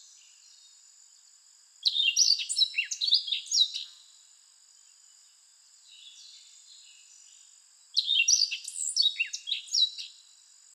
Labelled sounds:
Orange-billed Nightingale-Thrush (Catharus aurantiirostris)
- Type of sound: song